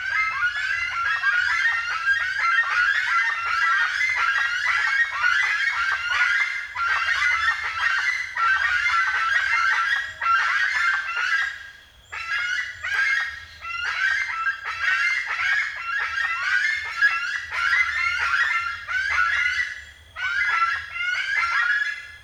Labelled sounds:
Chestnut-winged Chachalaca (Ortalis garrula)
- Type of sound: call